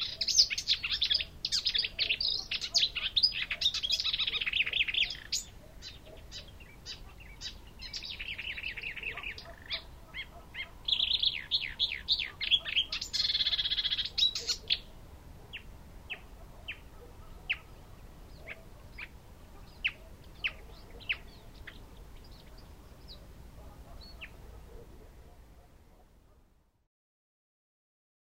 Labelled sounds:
Marsh Warbler (Acrocephalus palustris)
- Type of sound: song